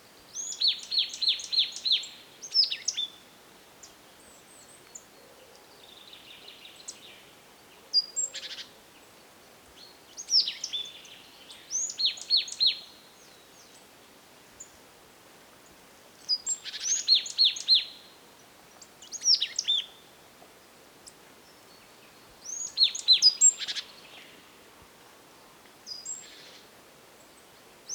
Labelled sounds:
Marsh Tit (Poecile palustris)